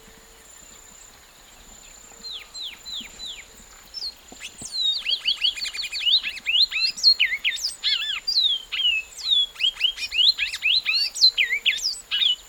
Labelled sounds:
Great-billed Seed Finch (Sporophila maximiliani)
- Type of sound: song